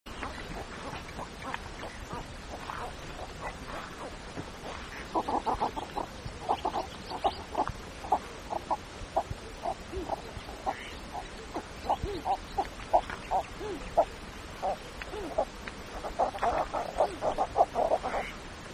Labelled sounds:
Western Cattle Egret (Bubulcus ibis)
- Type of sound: call
- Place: Klerksdorp, Southern DC, North West, South Africa
- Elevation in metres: 1400
- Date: 2014-03-09 15:00